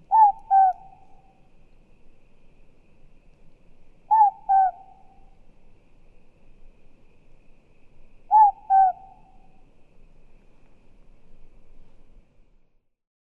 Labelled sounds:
Morepork (Ninox novaeseelandiae)
- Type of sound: song